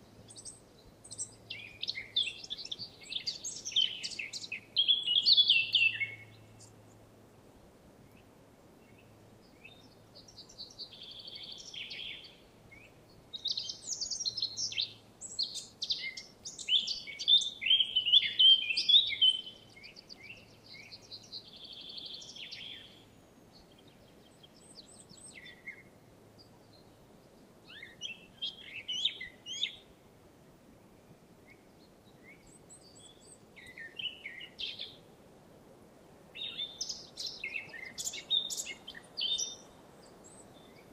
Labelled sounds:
Eurasian Blackcap (Sylvia atricapilla)
- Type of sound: song